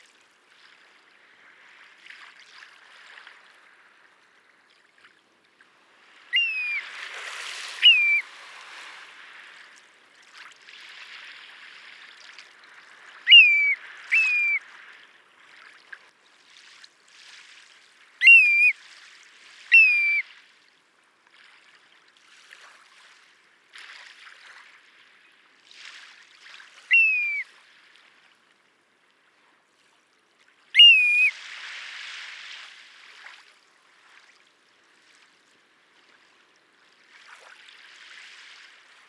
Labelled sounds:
Grey Plover (Pluvialis squatarola)
- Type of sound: call